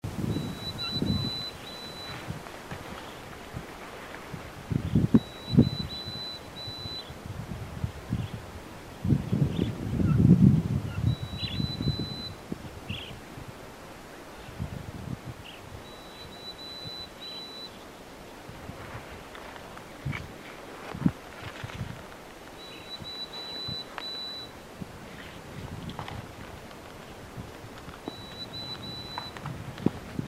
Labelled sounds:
Pied Honeyeater (Certhionyx variegatus)
- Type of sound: song
- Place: Bowra Station, near Cunnamulla, Queensland, Australia
- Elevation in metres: 200
- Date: 2014-10-02 09:00